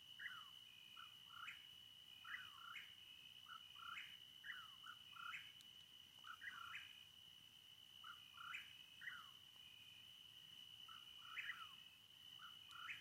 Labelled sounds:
Mexican Whip-poor-will (Antrostomus arizonae)